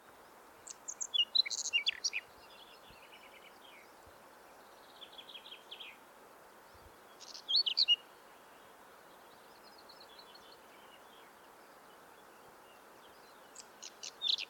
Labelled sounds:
Whinchat (Saxicola rubetra)
- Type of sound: song
- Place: Quinto, Leventina, Ticino, Switzerland
- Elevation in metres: 1900
- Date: 2022-07-03 06:00